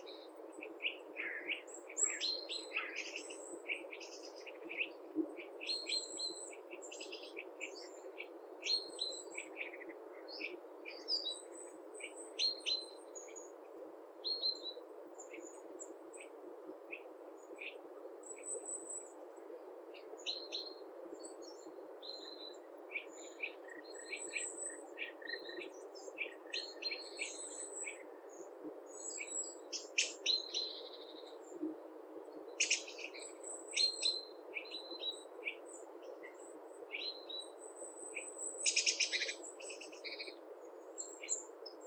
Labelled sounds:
Great Tit (Parus major)